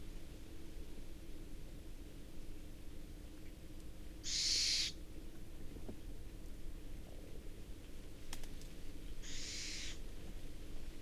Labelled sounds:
Little Owl (Athene noctua)
- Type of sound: call